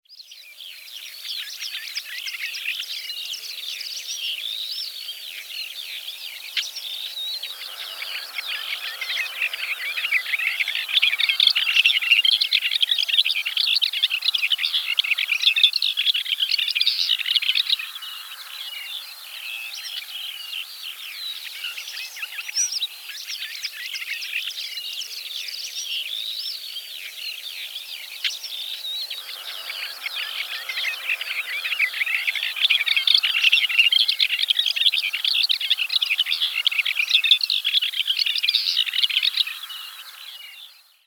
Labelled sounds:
Booted Warbler (Iduna caligata)
- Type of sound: song
- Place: Astana, Kazakhstan
- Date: 2001-05-21